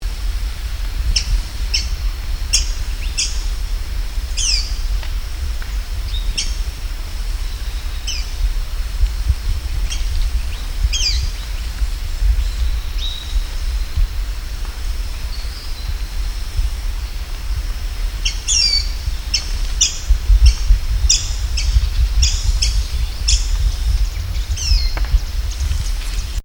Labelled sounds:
Grey-and-buff Woodpecker (Hemicircus concretus)
- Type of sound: call
- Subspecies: concretus
- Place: Gunung Halimun National Park, Java, Indonesia
- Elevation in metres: 1100
- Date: 1986-08-02 14:18